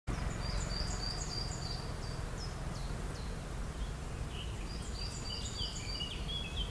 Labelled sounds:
Coal Tit (Periparus ater)
- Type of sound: song
- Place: Isola del piano, Provincia di Pesaro e Urbino, Marche, Italy
- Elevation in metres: 650
- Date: 2018-07-01 17:30
- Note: In a mountain pine forest, , at second 00 and 4/5